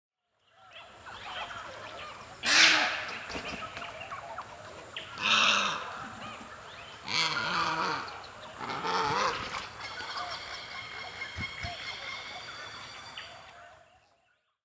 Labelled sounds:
White-necked Heron (Ardea pacifica)
- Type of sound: call
- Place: Chong Swamp, Oyala-Thumutang NP, Queensland, Australia
- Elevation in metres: 70
- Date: 2018-08-31 08:00